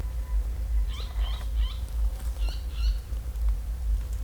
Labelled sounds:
Pale-bellied Tyrant-Manakin (Neopelma pallescens)
- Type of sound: call
- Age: adult
- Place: Hidrolândia, Mata do bacuri - Goiás, Brazil
- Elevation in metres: 750
- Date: 2023-06-18 8:19
- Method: in the hand